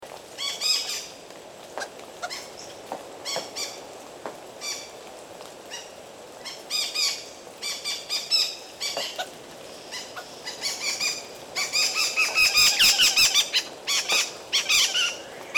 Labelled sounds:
Southern White-crowned Shrike (Eurocephalus anguitimens)
- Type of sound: call, song
- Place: Hoedspruit, South Africa
- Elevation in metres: 550
- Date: 2020-02-10 11:30
- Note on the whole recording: A family of 4 adults and 1 juvenile calling off our deck in light rain. Large raindrops falling off the thatch roof can be heard during the recording